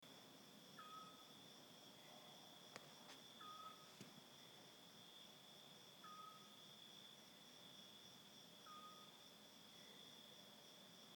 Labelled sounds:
Eurasian Scops Owl (Otus scops)
- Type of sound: song
- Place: Rivergaro, Provincia di Piacenza, Emilia-Romagna, Italy
- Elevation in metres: 150
- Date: 2015-08-04 23:16
- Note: The recording was made using the ChirpOMatic iPhone app. It has not been modified